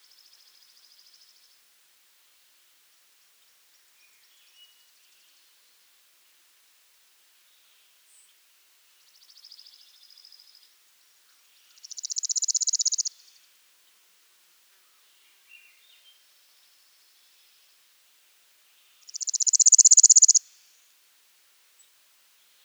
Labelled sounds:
Palm Warbler (Setophaga palmarum)
- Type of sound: song